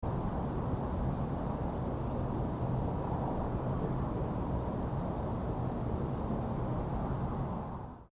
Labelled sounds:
Common Blackbird (Turdus merula)
- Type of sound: nocturnal flight call
- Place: Pihlajamäki, Helsinki, Uusimaa, Finland
- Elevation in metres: 40
- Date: 2020-09-28 00:39